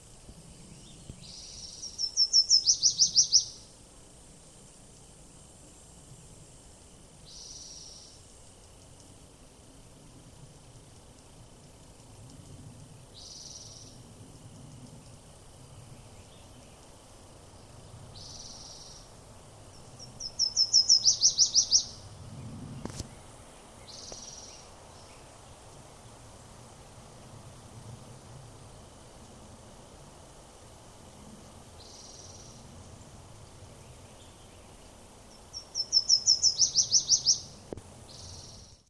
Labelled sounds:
Nashville Warbler (Leiothlypis ruficapilla)
- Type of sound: song
- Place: Hood River, Hood River County, Oregon, United States
- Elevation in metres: 650
- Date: 2016-06-04 17:06